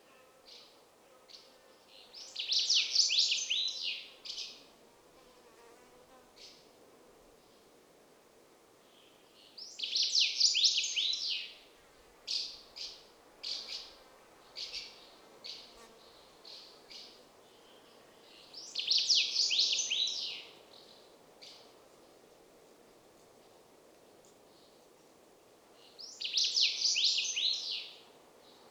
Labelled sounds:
House Bunting (Emberiza sahari)
- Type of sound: song